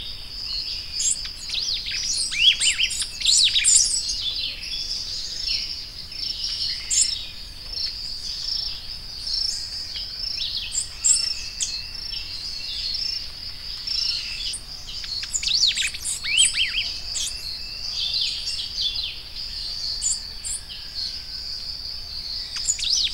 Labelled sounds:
Grey-headed Tanager (Eucometis penicillata)
- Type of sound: call, song
- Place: Casa Maria, Carabobo 700 -, Venezuela
- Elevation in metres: 750
- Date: 2003-07-26 06:00